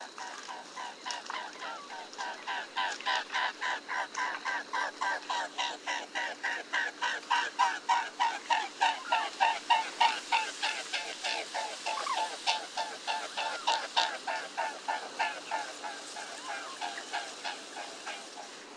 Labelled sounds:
Mute Swan (Cygnus olor)
- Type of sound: flight call
- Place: Observatoire de la Réserve Naturelle de l'Estuaire de la Seine (near Gonfreville-l'Orcher), Seine-Maritime, Normandie, France
- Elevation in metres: 10
- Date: 2022-04-25 21:00